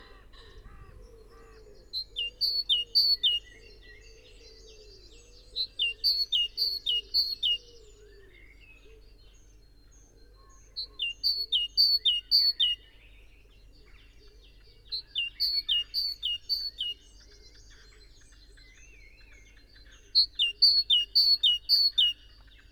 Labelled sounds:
Great Tit (Parus major)
- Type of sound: call, song
- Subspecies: newtoni
- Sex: male
- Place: Ryedale District, (near Helperthorpe), North Yorkshire, England, United Kingdom
- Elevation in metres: 80
- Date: 2019-04-03 06:08
- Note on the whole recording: Great tit song ... call ... not filtered ... parabolic ... background noise ... call change 2:18